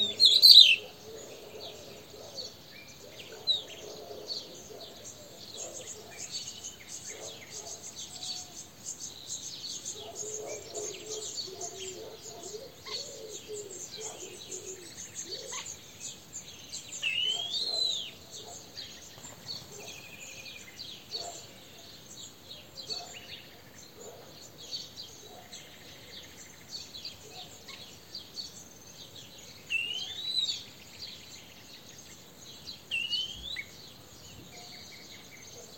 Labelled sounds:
Spotless Starling (Sturnus unicolor)
- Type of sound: song